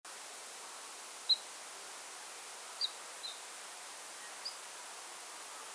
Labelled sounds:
Eurasian Coot (Fulica atra)
- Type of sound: flight call, nocturnal flight call
- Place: Arnhem, Arnhem, Gelderland, Netherlands
- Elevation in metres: 10
- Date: 2019-04-22 23:40